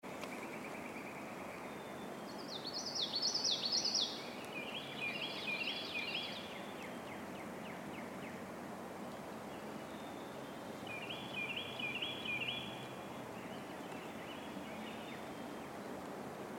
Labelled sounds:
Common Yellowthroat (Geothlypis trichas)
- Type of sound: song
- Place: Lansing, Tompkins County, New York, United States
- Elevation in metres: 190
- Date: 2020-05-07 09:30